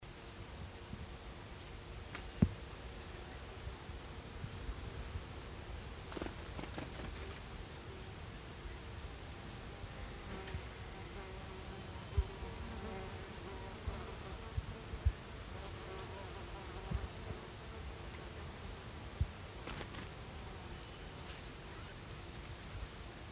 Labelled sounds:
Santa Marta Mountain Tanager (Anisognathus melanogenys)
- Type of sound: call
- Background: Elaenia frantzii (call), Pheucticus chrysopeplus (call)
- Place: Magdalena: San Lorenzo ridge, Sierra Nevada de Santa Marta, Colombia
- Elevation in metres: 2600
- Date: 2007-02-12 07:55
- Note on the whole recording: Humid forest. Krabbe (2008) cut 2. Tape reference: A 293-300, -319